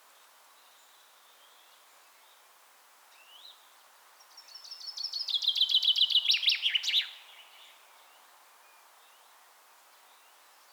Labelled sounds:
Common Chaffinch (Fringilla coelebs)
- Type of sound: song